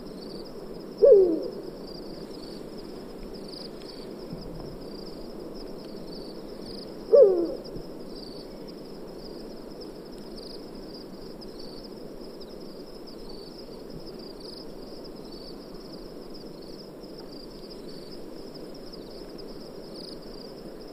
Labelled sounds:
Pharaoh Eagle-Owl (Bubo ascalaphus)